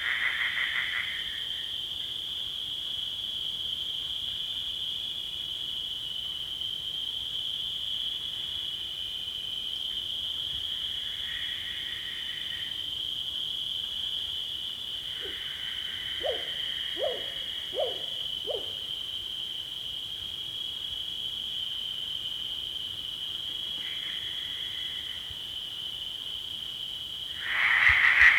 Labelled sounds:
Mottled Owl (Strix virgata)